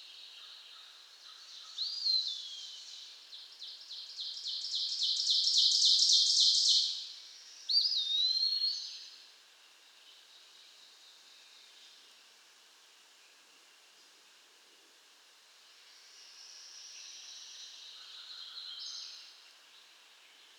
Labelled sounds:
Ovenbird (Seiurus aurocapilla)
- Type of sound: song